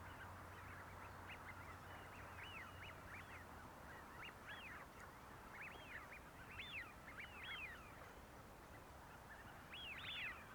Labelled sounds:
Eurasian Wigeon (Mareca penelope)
- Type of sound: call